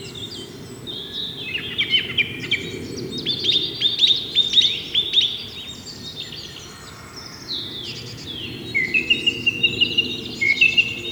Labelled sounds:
Song Thrush (Turdus philomelos)
- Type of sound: song